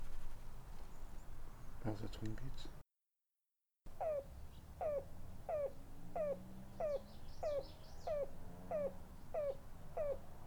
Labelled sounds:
Yellow-billed Cuckoo (Coccyzus americanus)
- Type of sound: call
- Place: Arcata, Humboldt County, California, United States
- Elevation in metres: 10
- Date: 2015-08-01 09:25